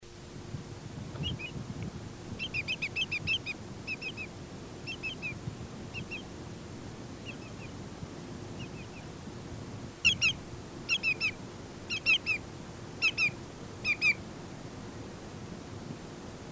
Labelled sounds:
Greater Yellowlegs (Tringa melanoleuca)
- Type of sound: call
- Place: Ayacucho: between Puquio and Chalhuanca, Peru
- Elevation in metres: 4200
- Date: 1987-03-14
- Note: Ref. tape 2B 332-338, 362-363